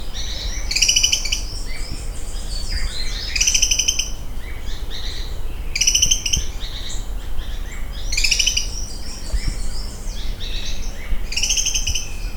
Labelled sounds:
Drab-breasted Bamboo Tyrant (Hemitriccus diops)
- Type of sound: call
- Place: Reserva Biológica Municipal Poço D'Anta, Juiz de Fora, MG., Brazil
- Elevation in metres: 850
- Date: 2014-07-20 07:30